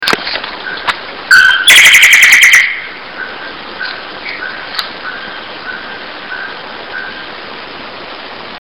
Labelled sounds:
Giant Antshrike (Batara cinerea)
- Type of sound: song
- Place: Parque Nacional da Serra do Itajaí, Santa Catarina, Brazil
- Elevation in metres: 355
- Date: 2006-10-21 10:22